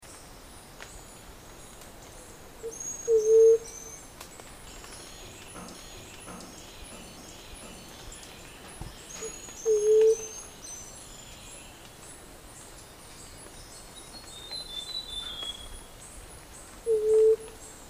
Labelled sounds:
White-tipped Dove (Leptotila verreauxi)
- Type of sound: song
- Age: adult
- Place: Mindo, Pichincha, Ecuador
- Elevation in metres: 2050
- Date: 2020-02-16 09:00